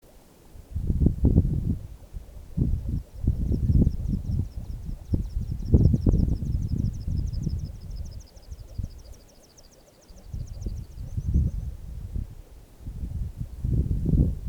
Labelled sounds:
Meadow Pipit (Anthus pratensis)
- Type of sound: song
- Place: Purovsky District, Yamalo-Nenets Autonomous Okrug, Russian Federation
- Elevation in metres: 80
- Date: 2018-06-05 15:30